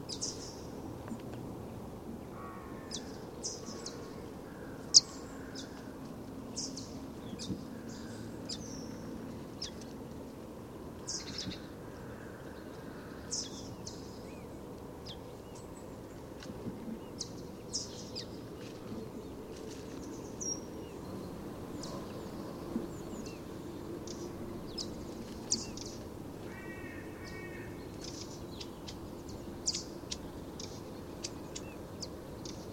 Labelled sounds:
Zitting Cisticola (Cisticola juncidis)
- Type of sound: call